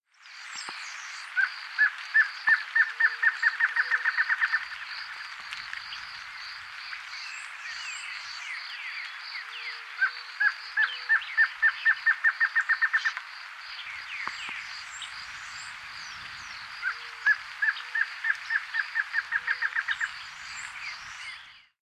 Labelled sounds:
Northern Slaty Antshrike (Thamnophilus punctatus)
- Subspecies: leucogaster